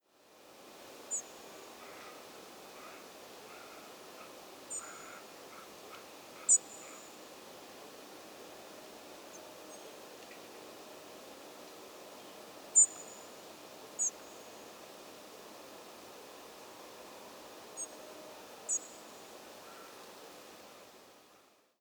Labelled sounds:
Spotted Flycatcher (Muscicapa striata)
- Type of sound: nocturnal flight call
- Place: Tarnos, Landes, Nouvelle-Aquitaine, France
- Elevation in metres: 40
- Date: 2020-09-17 02:14